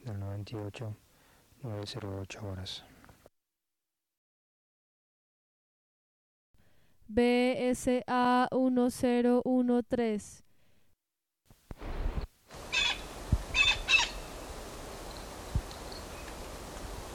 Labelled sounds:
Golden-plumed Parakeet (Leptosittaca branickii)
- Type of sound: call